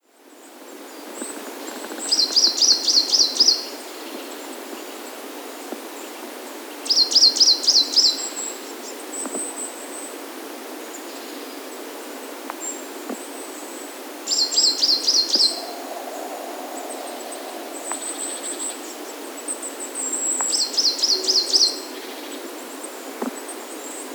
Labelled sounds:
Coal Tit (Periparus ater)
- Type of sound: song
- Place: Gmina Kobiór, pszczyński, śląskie, Poland
- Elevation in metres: 260
- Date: 2019-02-15 11:30